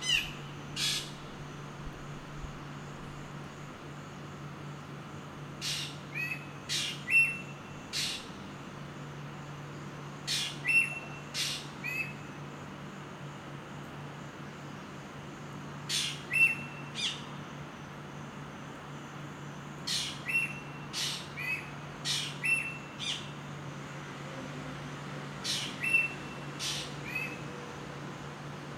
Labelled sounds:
Black Drongo (Dicrurus macrocercus)
- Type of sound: song